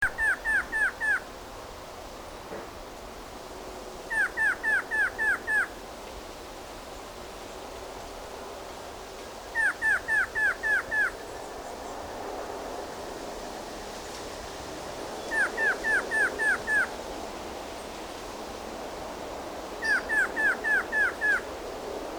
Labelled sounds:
Variable Antshrike (Thamnophilus caerulescens)
- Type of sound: song
- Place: Catalão, Goiás, Brazil
- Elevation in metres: 950
- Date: 2018-08-28 09:30
- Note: Species recorded in Cerradão area isolated by pasture matrix and mining area. Male with usual plumage, tail and pileo movement was observed after the use of the playback